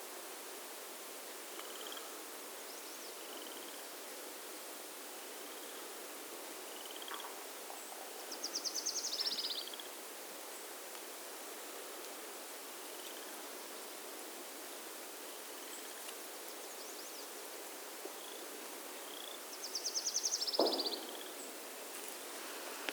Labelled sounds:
Wilson's Warbler (Cardellina pusilla)
- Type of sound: song